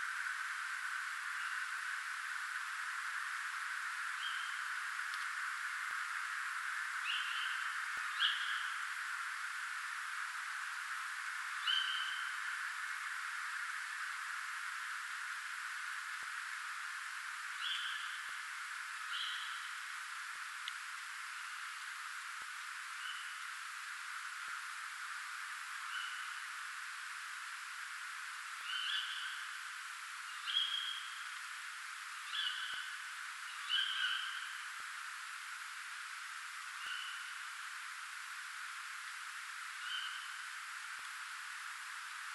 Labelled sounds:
Tawny Owl (Strix aluco)
- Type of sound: call